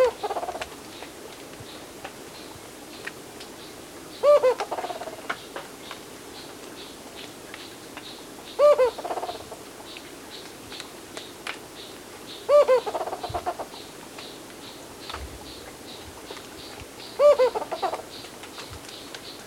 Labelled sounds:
Jocotoco Antpitta (Grallaria ridgelyi)